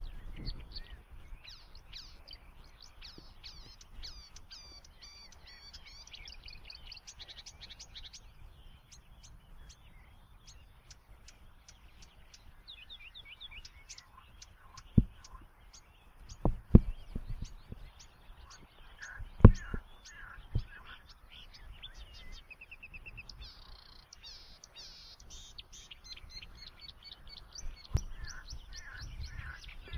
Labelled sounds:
Marsh Warbler (Acrocephalus palustris)
- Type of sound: song
- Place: Haßberge (near Haßfurt), Unterfranken, Bayern, Germany
- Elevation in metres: 220
- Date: 2016-06-02 09:00